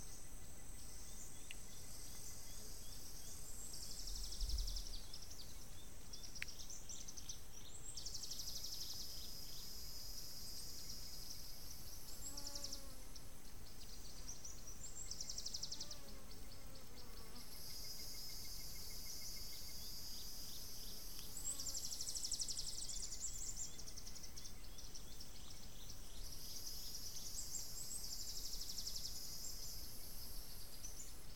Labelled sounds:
Tiny Sunbird (Cinnyris minullus)
- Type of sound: call, song
- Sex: male
- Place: Lompole, Bandundu, Mai-Ndombe, Congo (Democratic Republic)
- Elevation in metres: 360
- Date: 2022-12-16
- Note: Olive-bellied or Tiny Sunbird. Seen but unable to identify, need confirmation